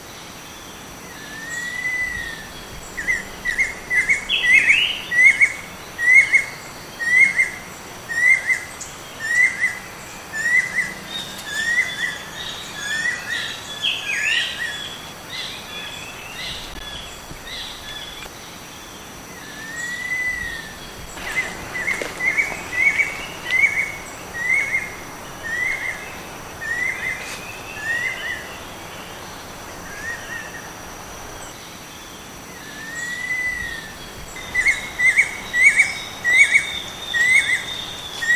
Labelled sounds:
Banded Kingfisher (Lacedo pulchella)
- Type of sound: call, song
- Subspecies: pulchella
- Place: Carita, West Java, Indonesia
- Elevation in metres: 240
- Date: 2014-09-26 08:00